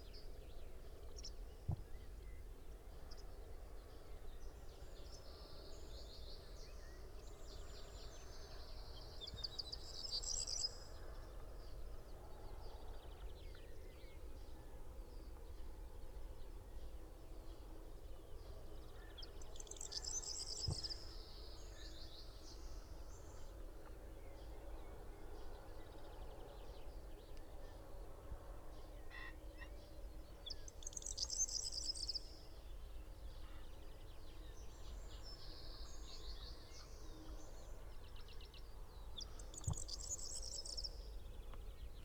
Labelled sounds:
Corn Bunting (Emberiza calandra)
- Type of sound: song